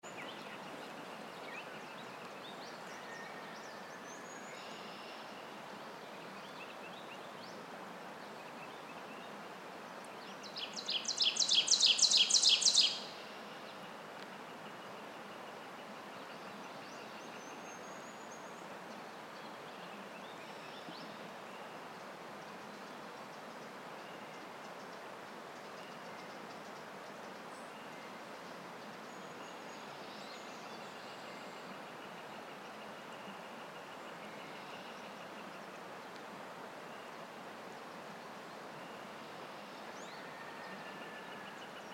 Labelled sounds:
Ovenbird (Seiurus aurocapilla)
- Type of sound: song
- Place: Caroline (near Brooktondale), Tompkins County, New York, United States
- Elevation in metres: 380
- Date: 2020-05-02 08:30